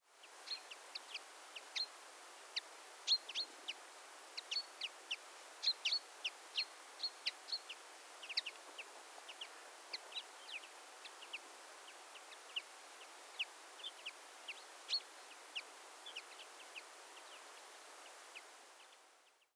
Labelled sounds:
Common Chaffinch (Fringilla coelebs)
- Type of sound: flight call
- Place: Gäfner Höhe, Laterns, Vorarlberg, Austria
- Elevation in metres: 1800
- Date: 2021-10-20 10:30